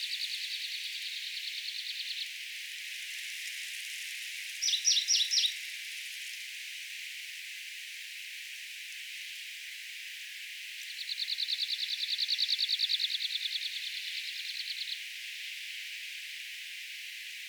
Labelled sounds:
Dusky Warbler (Phylloscopus fuscatus)
- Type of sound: song